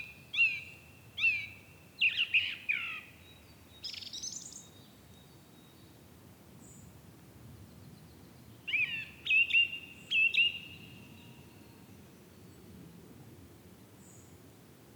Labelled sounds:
Song Thrush (Turdus philomelos)
- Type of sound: song